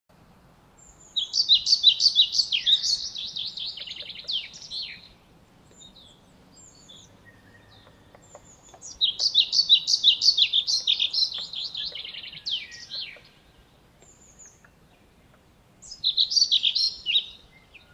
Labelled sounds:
European Pied Flycatcher (Ficedula hypoleuca)
- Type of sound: song
- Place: Brandenburg (near Heidesee), Brandenburg, Germany
- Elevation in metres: 50
- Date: 2017-05-11 06:32